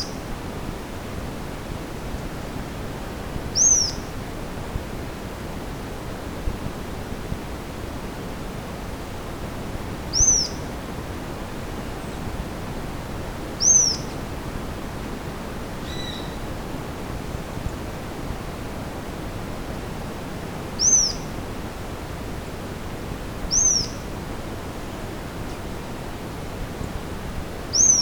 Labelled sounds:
White-fronted Tyrannulet (Phyllomyias zeledoni)
- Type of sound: song